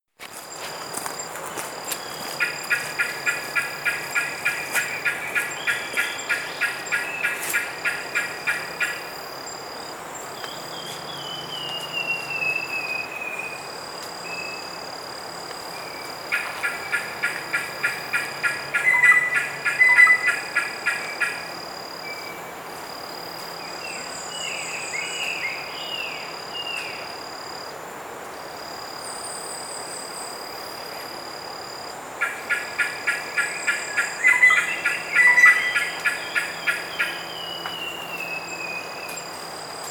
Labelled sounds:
Greater Racket-tailed Drongo (Dicrurus paradiseus)
- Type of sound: call
- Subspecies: platurus
- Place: Central Catchment Nature Reserve, Singapore
- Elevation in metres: 50
- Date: 2018-02-16 07:49
- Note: Several individuals - both metallic calls are from Greater Racket-tailed Drongos